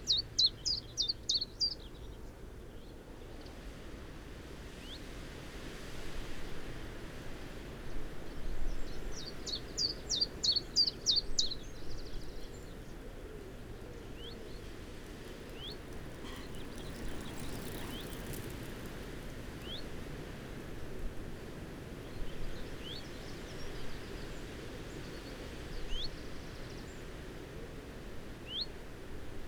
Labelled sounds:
Common Chiffchaff (Phylloscopus collybita)